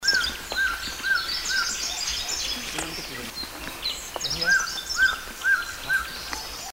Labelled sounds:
Running Coua (Coua cursor)
- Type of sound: song
- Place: Parc Mosa, Ifaty, Toliara, Madagascar
- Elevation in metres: 20
- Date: 2013-11-28 10:30